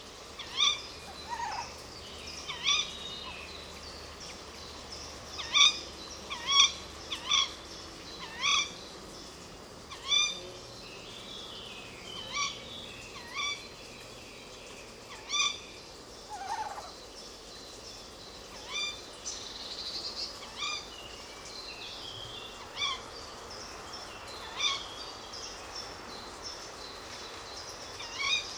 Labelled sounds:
Tawny Owl (Strix aluco)
- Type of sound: call, subsong
- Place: Galez, Hautes-Pyrénées, Occitanie, Barran, France
- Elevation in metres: 460
- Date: 2022-05-27 12:02